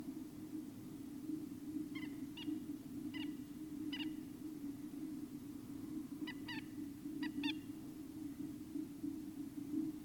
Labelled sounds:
Common Moorhen (Gallinula chloropus)
- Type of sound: flight call, nocturnal flight call
- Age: adult
- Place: Ireland (near Waterford), Kilkenny, County Kilkenny, Ireland
- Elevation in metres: 40
- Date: 2021-03-20 03:05